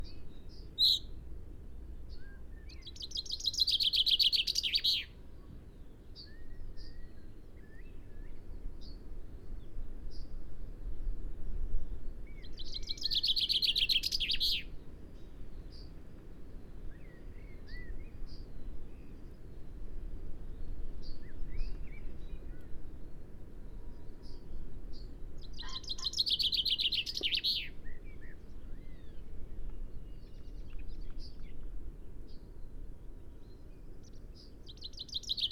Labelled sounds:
Common Chaffinch (Fringilla coelebs)
- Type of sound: call, song
- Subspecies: coelebs
- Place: Ryedale District (near Helperthorpe), North Yorkshire, England, United Kingdom
- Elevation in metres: 80
- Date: 2018-04-05 05:12